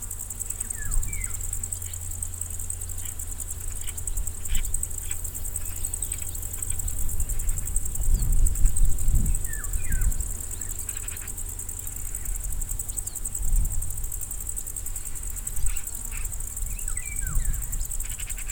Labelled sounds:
Eurasian Golden Oriole (Oriolus oriolus)
- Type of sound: song
- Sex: male
- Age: adult
- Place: Atessa, Province of Chieti, Abruzzo, Italy
- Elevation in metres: 140
- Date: 2023-08-13 10:00